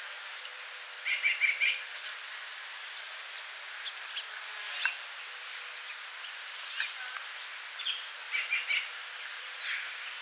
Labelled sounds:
White-breasted Nuthatch (Sitta carolinensis)
- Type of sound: call
- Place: Tlalpan (near Ciudad de México), Ciudad de México, Mexico
- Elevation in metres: 2300
- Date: 2020-10-31 07:00